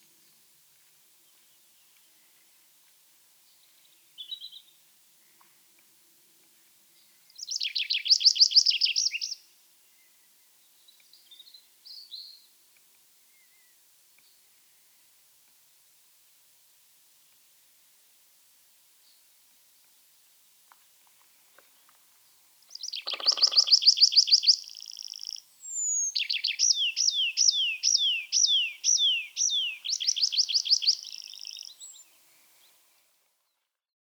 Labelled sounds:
Tree Pipit (Anthus trivialis)
- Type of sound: song